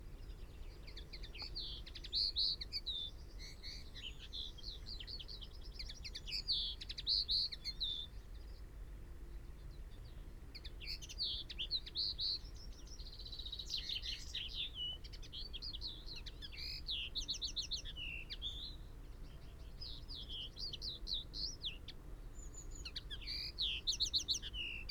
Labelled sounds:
Common Linnet (Linaria cannabina)
- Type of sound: song
- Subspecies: cannabina
- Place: Ryedale District (near Helperthorpe), North Yorkshire, England, United Kingdom
- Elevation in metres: 120
- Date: 2021-03-31 07:48